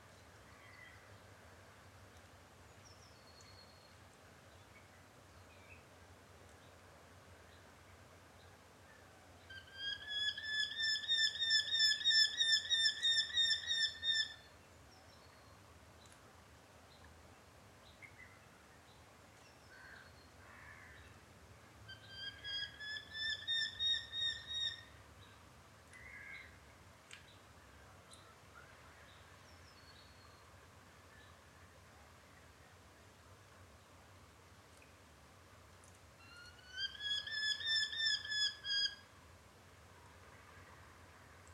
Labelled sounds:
Eurasian Hobby (Falco subbuteo)